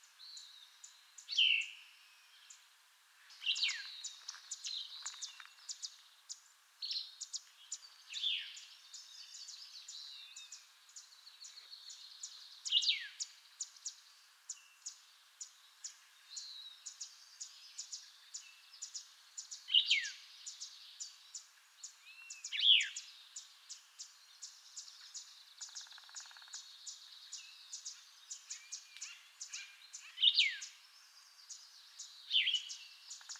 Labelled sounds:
Plumbeous Vireo (Vireo plumbeus)
- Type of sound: song